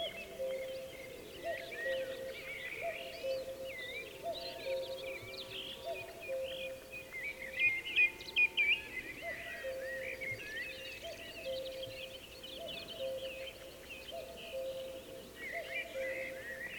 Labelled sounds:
Common Cuckoo (Cuculus canorus)
- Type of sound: song
- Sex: male
- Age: adult
- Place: Ireland (near Mill Road), Cork, County Cork, Ireland
- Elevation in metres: 220
- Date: 2021-05-01 20:00